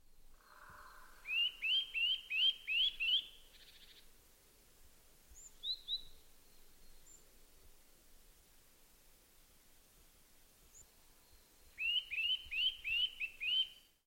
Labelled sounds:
Eurasian Nuthatch (Sitta europaea)
- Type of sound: call
- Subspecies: europaea
- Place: Võnnu Parish, Tartu maakond, Estonia
- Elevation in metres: 40
- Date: 2017-03-29 06:30